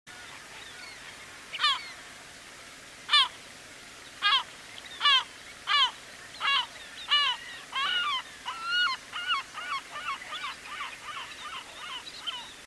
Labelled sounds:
Yellow-legged Gull (Larus michahellis)
- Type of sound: call
- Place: salinas de bonanza, sanlúcar de barrameda, cádiz, andalucía, Spain
- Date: 2016-08-07